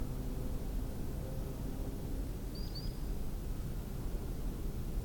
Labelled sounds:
Common Sandpiper (Actitis hypoleucos)
- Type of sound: nocturnal flight call
- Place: Kortrijk, West-Vlaanderen, Vlaanderen, Belgium
- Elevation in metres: 20
- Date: 2020-04-19 02:25